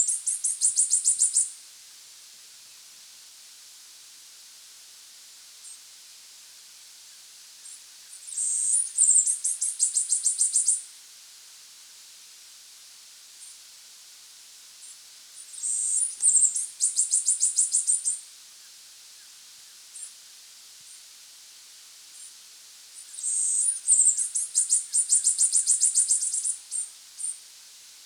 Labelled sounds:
Slate-colored Seedeater (Sporophila schistacea)